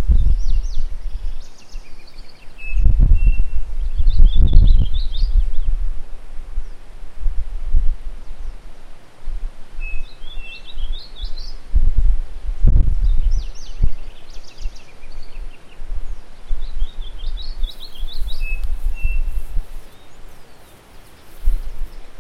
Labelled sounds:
Striped Cuckoo (Tapera naevia)
- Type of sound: song